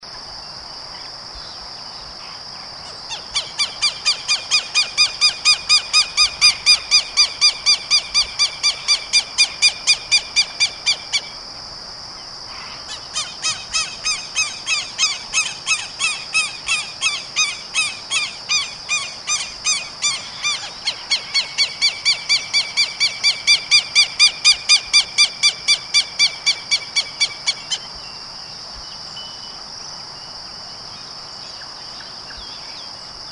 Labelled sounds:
Southern Lapwing (Vanellus chilensis)
- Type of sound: alarm call
- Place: Entre Rios, Paraiso del Tordo, Tarija, Bolivia
- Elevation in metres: 1150
- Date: 2005-02-25 7:30